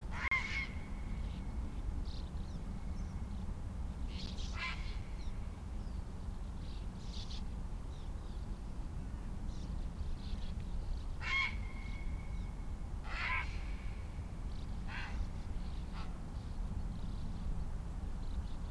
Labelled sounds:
Grey Heron (Ardea cinerea)
- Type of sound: flight call
- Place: Oder-Spree (near Spreenhagen), Brandenburg, Germany
- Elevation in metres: 40
- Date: 2014-08-10 06:35